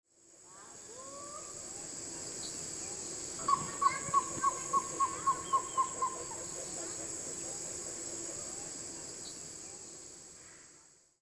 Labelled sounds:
Lesser Coucal (Centropus bengalensis)
- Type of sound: song
- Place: Lolobata National Park, Binagara Halmahera, Indonesia
- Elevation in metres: 190
- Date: 2015-01-04 18:01